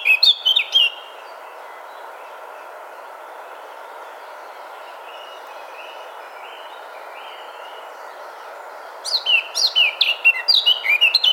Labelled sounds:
Eurasian Blackcap (Sylvia atricapilla)
- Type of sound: song